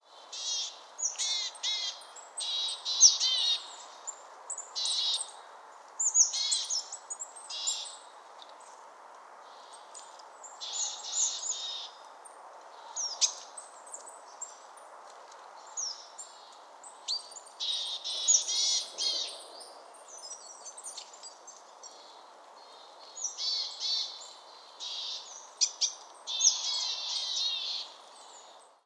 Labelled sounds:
Willow Tit (Poecile montanus)
- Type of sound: call
- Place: Kåddis, Umeå, Västerbottens län, Sweden
- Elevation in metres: 60
- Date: 2019-10-08 13:00